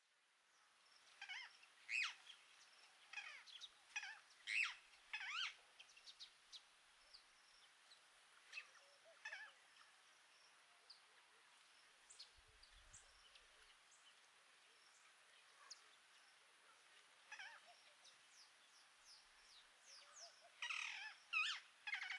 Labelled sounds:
Rose-ringed Parakeet (Psittacula krameri)
- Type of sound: flight call, song
- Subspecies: krameri
- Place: Simal, Fatick, Senegal
- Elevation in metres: 10
- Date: 2015-05-25 07:30